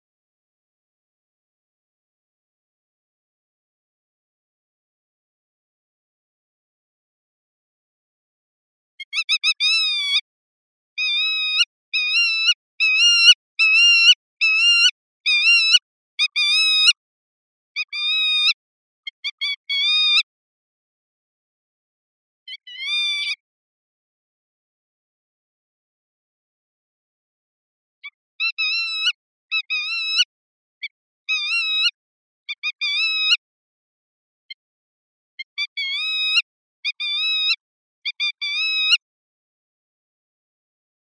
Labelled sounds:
Black-tailed Godwit (Limosa limosa)
- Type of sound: call